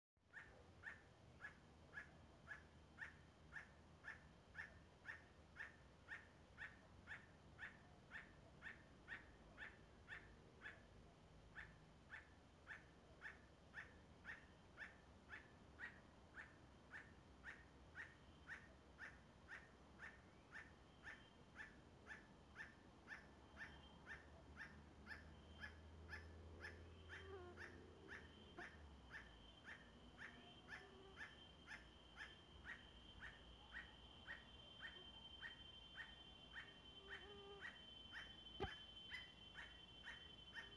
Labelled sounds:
Emerald Toucanet (Aulacorhynchus prasinus)
- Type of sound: call
- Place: Santuario Bosque de Niebla, Mexico
- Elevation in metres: 1400
- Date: 2017-04-23 10:00